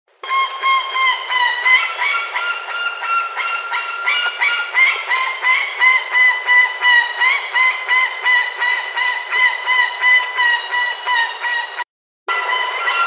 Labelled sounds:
Crested Guan (Penelope purpurascens)
- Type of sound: song
- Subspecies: aequatorialis
- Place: Playa de Oro, Esmeraldas Province, Ecuador
- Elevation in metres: 160
- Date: 2001-04-09 00:00